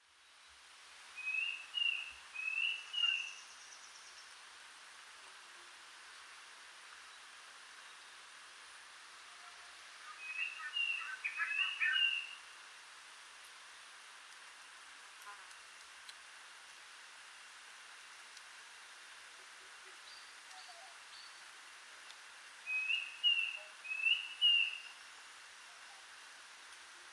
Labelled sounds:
Klaas's Cuckoo (Chrysococcyx klaas)
- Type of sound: song
- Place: Parc National de la Forêt du Banco, Abidjan, Ivory Coast
- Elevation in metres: 30
- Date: 2016-07-24 11:00